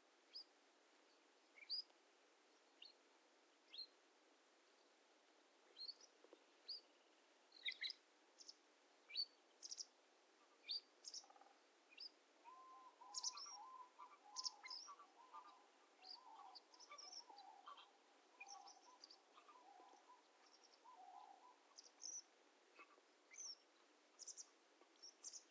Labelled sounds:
Great Grey Shrike (Lanius excubitor)
- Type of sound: song